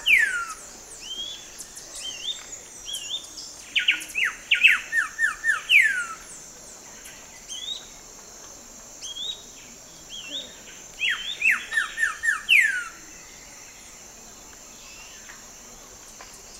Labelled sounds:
Blue-grey Saltator (Saltator coerulescens)
- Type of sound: song